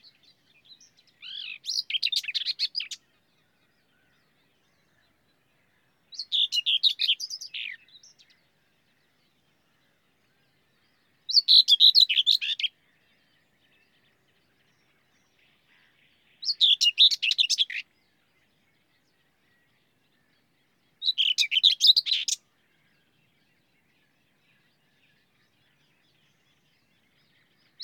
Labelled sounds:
Common Whitethroat (Curruca communis)
- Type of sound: song
- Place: Hässlö, Västerås, Sweden
- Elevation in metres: 10
- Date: 2015-06-05 02:54